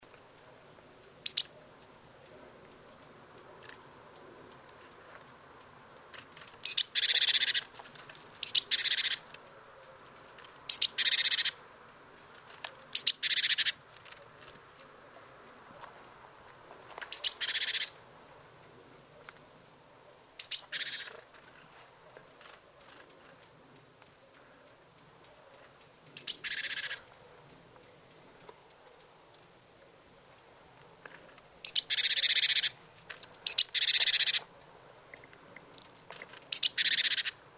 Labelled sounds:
Great Tit (Parus major)
- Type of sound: call
- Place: Coll del Grau, Bellaguarda, Les Garrigues, Catalunya, Spain
- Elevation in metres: 700
- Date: 2019-01-04 17:30